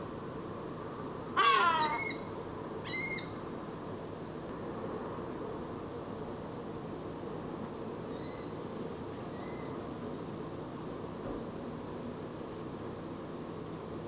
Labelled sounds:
Little Grebe (Tachybaptus ruficollis)
- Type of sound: nocturnal flight call
- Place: Great Britain (near Ulverston), Cumbria, England, United Kingdom
- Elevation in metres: 20
- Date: 2022-05-14 00:18